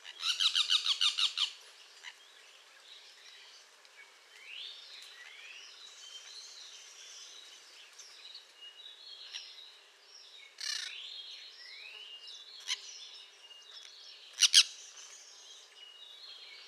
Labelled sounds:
Orange-fronted Parakeet (Eupsittula canicularis)
- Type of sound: call